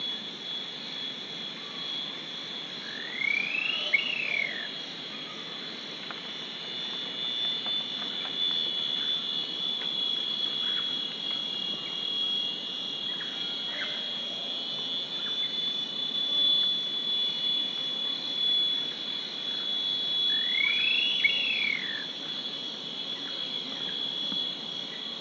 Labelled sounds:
White-crested Spadebill (Platyrinchus platyrhynchos)
- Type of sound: song
- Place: East of El Tigre, Federico Roman, Pando Department, Bolivia
- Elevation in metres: 180
- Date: 2021-08-20 08:37